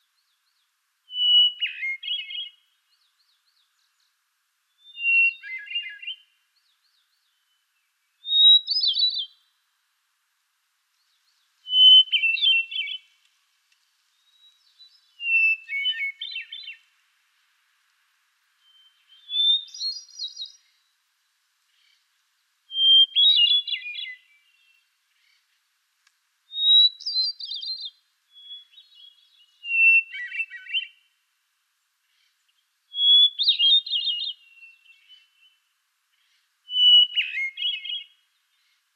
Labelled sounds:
Hermit Thrush (Catharus guttatus)